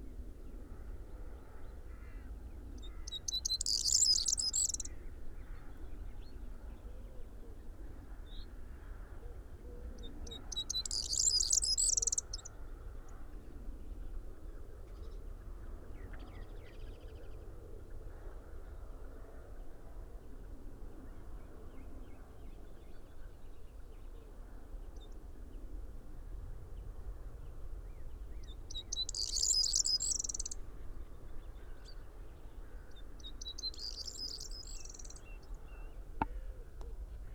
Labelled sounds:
Corn Bunting (Emberiza calandra)
- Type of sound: song